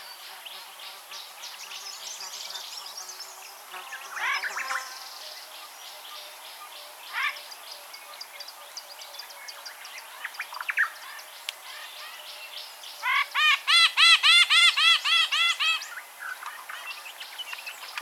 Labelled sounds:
Yellow-bellied Greenbul (Chlorocichla flaviventris)
- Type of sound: song